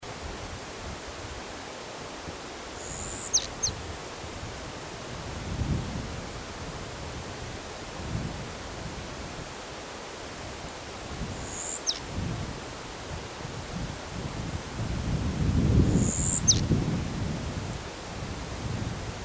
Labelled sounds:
Ash-breasted Sierra Finch (Geospizopsis plebejus)
- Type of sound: song
- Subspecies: naroskyi
- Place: Laguna de los Pozuelos, Jujuy, Argentina
- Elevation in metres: 3300
- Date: 2009-03-11
- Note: Several birds around the entrance to Lago Pozuelos